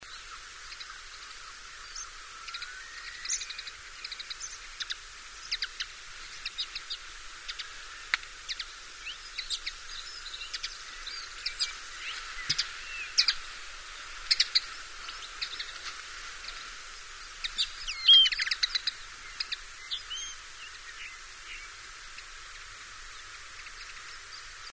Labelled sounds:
Common Linnet (Linaria cannabina)
- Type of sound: song
- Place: Stepantsminda - south east side, Georgia
- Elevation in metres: 1800
- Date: 2022-05-12 11:00